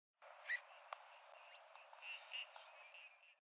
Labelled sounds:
Perija Metaltail (Metallura iracunda)
- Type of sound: Call
- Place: Serranía del Perijá, Colombia
- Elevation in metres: 3000